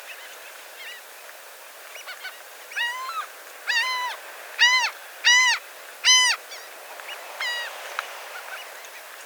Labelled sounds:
Laughing Gull (Leucophaeus atricilla)
- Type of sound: call
- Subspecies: megalopterus
- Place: El Islote, Mexico
- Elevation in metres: 0
- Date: 2020-06-05 07:00